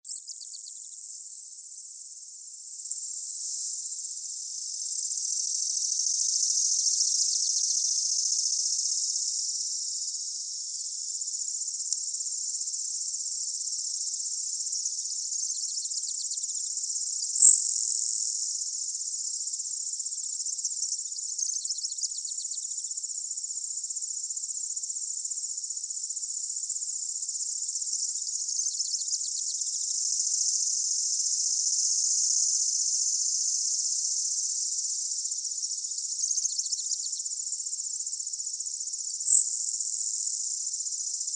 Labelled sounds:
Grasshopper Sparrow (Ammodramus savannarum)
- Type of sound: song
- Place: New Jersey (near Franklin Township), Somerset County, New Jersey, United States
- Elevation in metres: 30
- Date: 2019-07-26 09:00